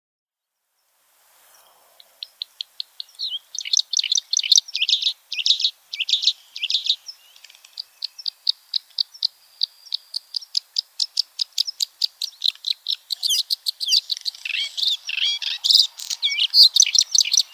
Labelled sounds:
Bluethroat (Luscinia svecica)
- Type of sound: song
- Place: Folldal, Hedmark, Norway
- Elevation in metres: 900
- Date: 2018-06-27 15:23